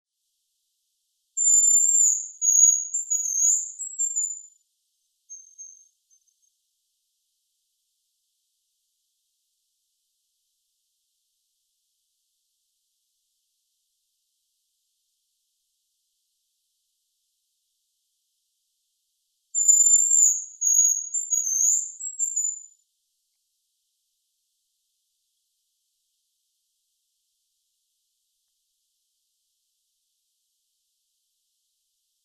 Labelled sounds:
Hazel Grouse (Tetrastes bonasia)
- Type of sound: song
- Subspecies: bonasia
- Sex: male
- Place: Gmina Płaska (near Gruszki), augustowski, podlaskie, Poland
- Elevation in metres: 130
- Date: 2018-02-11 12:30
- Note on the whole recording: Two males, same bird as in XC402646